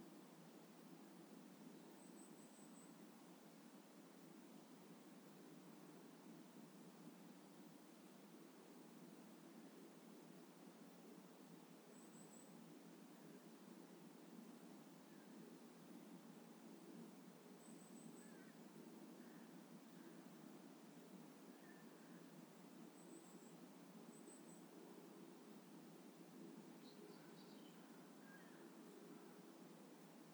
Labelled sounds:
Goldcrest (Regulus regulus)
- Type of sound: call